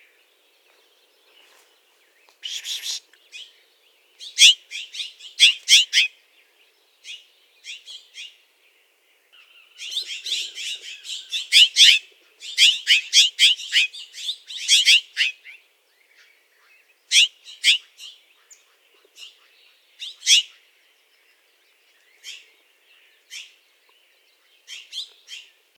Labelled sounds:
Mexican Jay (Aphelocoma wollweberi)
- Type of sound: call